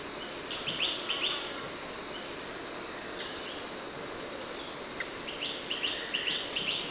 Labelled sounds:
Black-headed Apalis (Apalis melanocephala)
- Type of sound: call
- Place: Vikongwa camp and general area, Ndundulu, Udzungwa Mts, Tanzania
- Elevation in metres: 1385
- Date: 2018-11-02 08:26